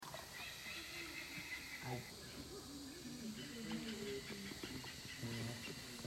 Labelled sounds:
Oriental Pied Hornbill (Anthracoceros albirostris)
- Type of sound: People speaking
- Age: adult
- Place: Phanak Island (near Tambon Krasom), Amphoe Takua Thung, Chang Wat Phang-nga, Thailand
- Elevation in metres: 150
- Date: 2023-01-23 13:00
- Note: One or two birds calling from forest high up on a cliff. I have edited to remove conversation when the birds weren't calling